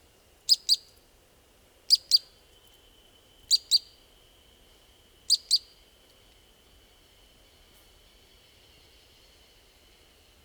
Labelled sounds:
Scaled Antbird (Drymophila squamata)
- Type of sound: call